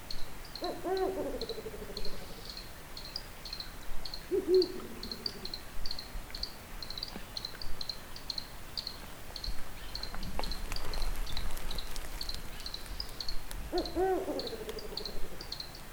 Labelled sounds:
Lesser Horned Owl (Bubo magellanicus)
- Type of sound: song